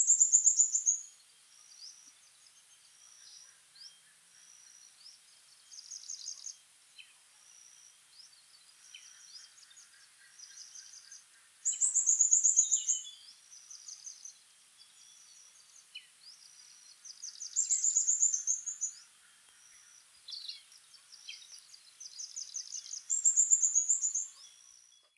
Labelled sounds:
Scarlet-backed Flowerpecker (Dicaeum cruentatum)
- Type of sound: song